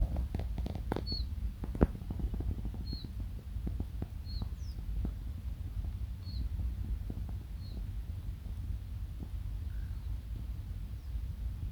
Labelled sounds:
Common Chiffchaff (Phylloscopus collybita)
- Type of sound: call
- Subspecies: tristis
- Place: Lađanska, Općina Našice, Osijek-Baranja County, Croatia
- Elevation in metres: 90
- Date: 2022-11-15 12:15
- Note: seen briefly; foraging in reedbed and shrubs